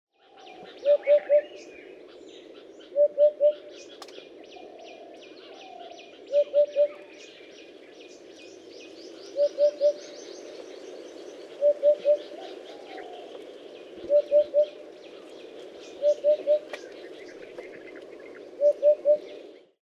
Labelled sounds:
Eurasian Hoopoe (Upupa epops)
- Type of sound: song
- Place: Yala National Park, Sri Lanka
- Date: 2016-03-26 8:00